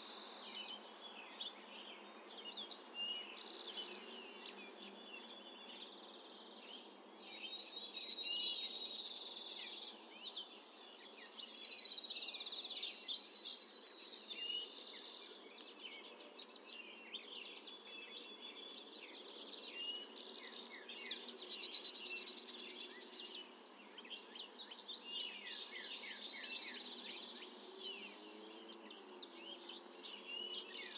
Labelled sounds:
Prairie Warbler (Setophaga discolor)
- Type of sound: song